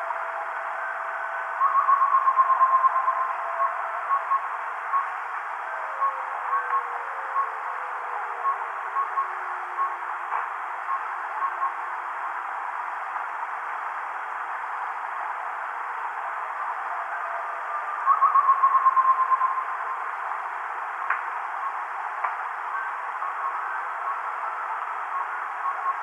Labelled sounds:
Collared Owlet (Taenioptynx brodiei)
- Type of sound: song